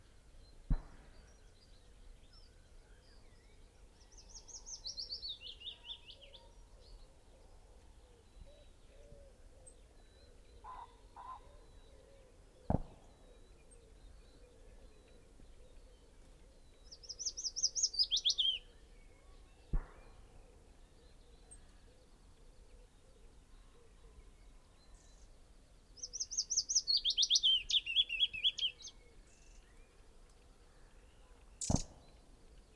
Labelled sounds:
Willow Warbler (Phylloscopus trochilus)
- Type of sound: song
- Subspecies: trochilus
- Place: Ryedale District, (near West Lutton), North Yorkshire, England, United Kingdom
- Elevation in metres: 100
- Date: 2021-05-02 07:33